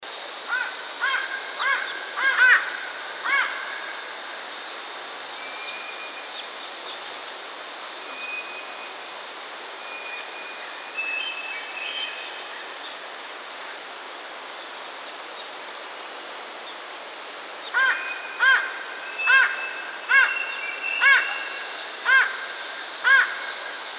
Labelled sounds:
White-billed Crow (Corvus woodfordi)
- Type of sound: call
- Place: Chupukama Ridge Guadalcanal 1320m, Solomon Islands
- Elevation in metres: 1360
- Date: 2015-09-13 14:13